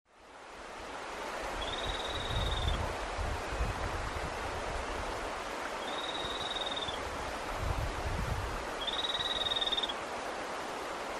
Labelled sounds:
Spillmann's Tapaculo (Scytalopus spillmanni)
- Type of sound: song
- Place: Parque Nacional Cayambe Coca - Laguna San Marcos, Ecuador
- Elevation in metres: 3500
- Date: 2012-08-15 06:00